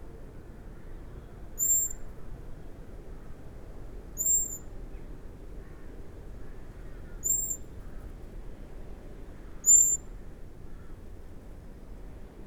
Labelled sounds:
Common Blackbird (Turdus merula)
- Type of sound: call